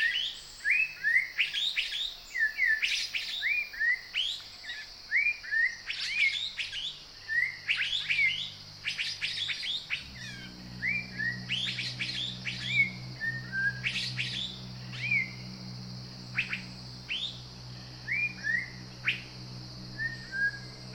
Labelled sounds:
Philippine Fairy-bluebird (Irena cyanogastra)